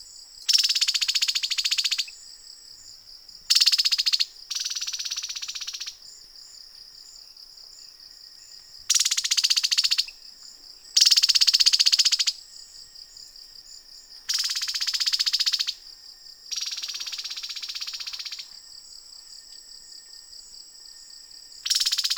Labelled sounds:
Grey-bellied Antbird (Ammonastes pelzelni)
- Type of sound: call